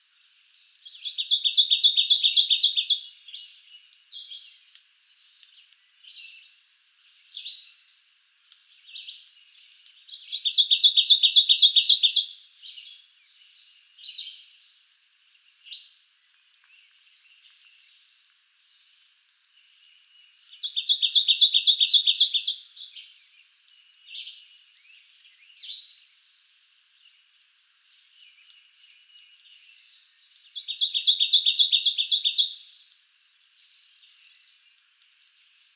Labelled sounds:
Kentucky Warbler (Geothlypis formosa)
- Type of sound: song
- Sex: male
- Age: adult
- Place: McCormack Lake, Mark Twain NF, MO, United States
- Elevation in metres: 180
- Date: 2023-05-23 05:57
- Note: not seen; different from recorded before; probably 7-8 m up